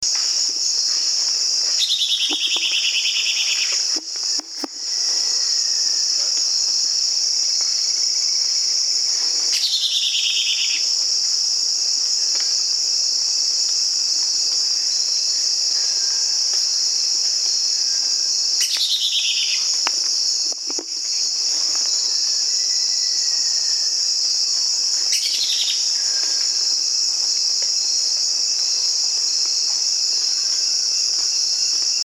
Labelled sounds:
Olivaceous Flatbill (Rhynchocyclus olivaceus)
- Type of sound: song
- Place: Presidente Figueiredo, Amazonas, Brazil
- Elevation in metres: 40
- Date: 2011-12-13 08:00